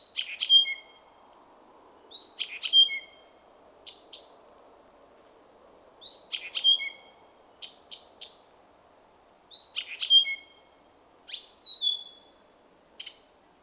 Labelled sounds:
Blyth's Reed Warbler (Acrocephalus dumetorum)